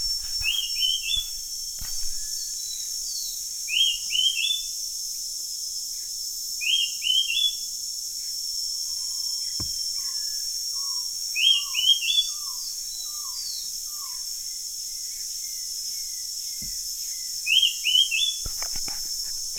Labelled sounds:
White-chested Babbler (Pellorneum rostratum)
- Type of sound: song
- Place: Jalan Mungkom, Brunei
- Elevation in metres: 50
- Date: 2019-03-25 09:30
- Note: SS assumed but not certain